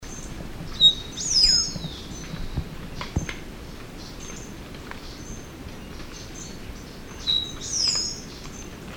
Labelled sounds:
Black-cowled Saltator (Saltator nigriceps)
- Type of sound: call
- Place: Loja: Celica mts.: w-slope between Celica and Guachanamá, Ecuador
- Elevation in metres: 2450
- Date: 1991-04-13